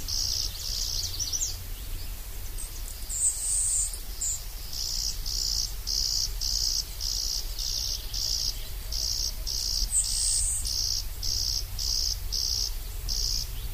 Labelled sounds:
Clay-colored Sparrow (Spizella pallida)
- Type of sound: song